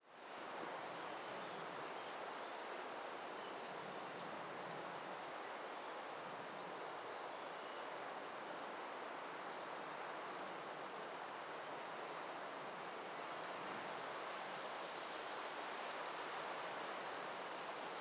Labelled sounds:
European Robin (Erithacus rubecula)
- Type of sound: alarm call
- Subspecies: rubecula
- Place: Salazac, Gard, Languedoc-Roussillon Midi-Pyrénées, France
- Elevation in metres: 260
- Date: 2016-06-09 20:40